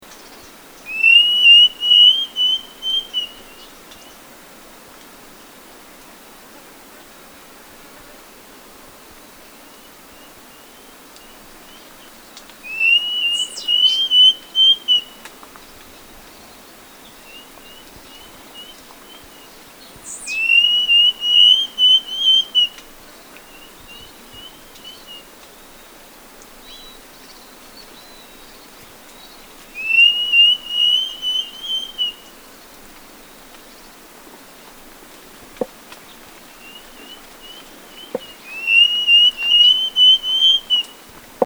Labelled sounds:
Striped Cuckoo (Tapera naevia)